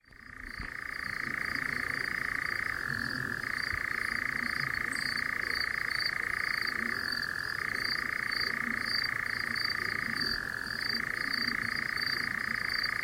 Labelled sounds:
European Nightjar (Caprimulgus europaeus)
- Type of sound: song
- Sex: male
- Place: Poland Goszcz, Oleśnica County, Lower Silesian Voivodeship, Poland
- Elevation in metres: 180
- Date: 2013-06-16 23:30